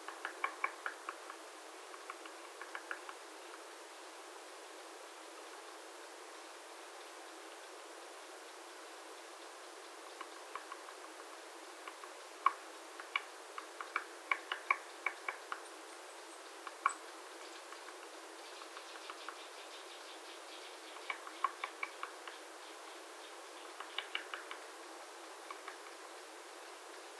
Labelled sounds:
Great Spotted Woodpecker (Dendrocopos major)